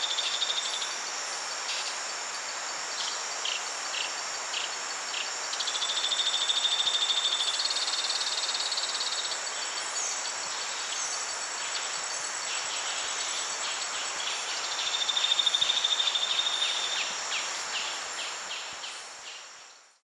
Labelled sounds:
Trilling Gnatwren (Ramphocaenus melanurus)
- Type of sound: song